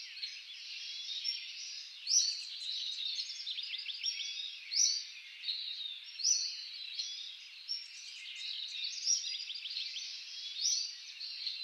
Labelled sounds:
Cordilleran Flycatcher (Empidonax occidentalis)
- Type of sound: dawn song